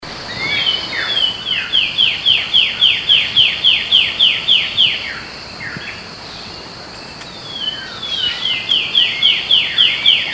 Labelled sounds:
Riverbank Warbler (Myiothlypis rivularis)
- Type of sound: song
- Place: Condomínio Morada da Praia, Praia de Boracéia, Bertioga, São Paulo, Brazil
- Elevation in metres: 8